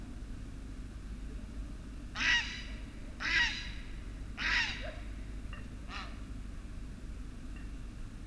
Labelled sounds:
Grey Heron (Ardea cinerea)
- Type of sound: nocturnal flight call
- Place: Elorrio, Bizkaia., Spain
- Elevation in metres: 240
- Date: 2023-07-20 1:18